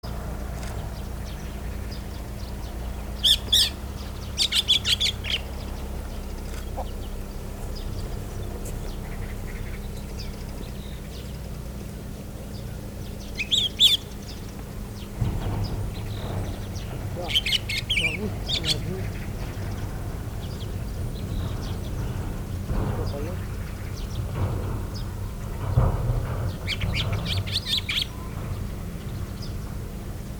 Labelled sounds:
Chestnut-cheeked Starling (Agropsar philippensis)
- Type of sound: call, song
- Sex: male
- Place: Khasan, Khasanskiy rayon, Primorskiy kray, Russian Federation
- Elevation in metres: 30
- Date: 2015-05-13 11:00